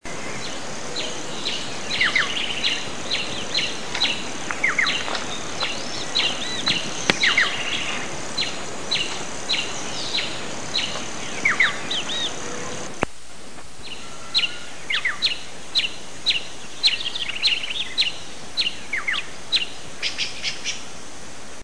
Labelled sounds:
White-lined Tanager (Tachyphonus rufus)
- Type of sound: call
- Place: Igarassu, state of Pernambuco, Brazil
- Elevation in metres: 60
- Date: 2006-01-14 17:30
- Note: edge of secondary vegetation